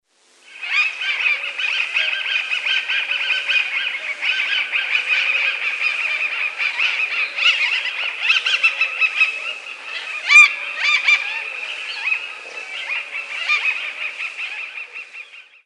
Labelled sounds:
Roadside Hawk (Rupornis magnirostris)
- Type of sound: call
- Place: Saladillo-Cazon, Buenos Aires, Argentina
- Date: 2003-08-02